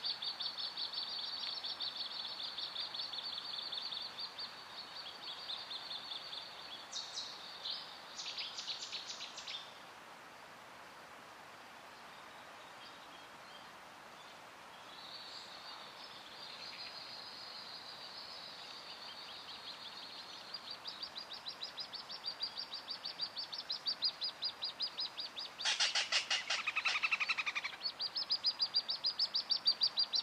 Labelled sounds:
Little Grebe (Tachybaptus ruficollis)
- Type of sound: begging call